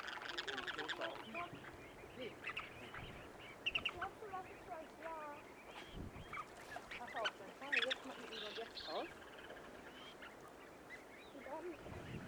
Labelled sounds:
Dunlin (Calidris alpina)